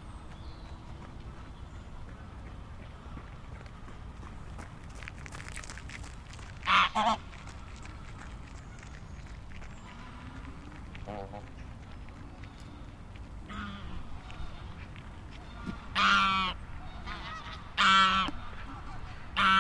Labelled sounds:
Greylag Goose (Anser anser)
- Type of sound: call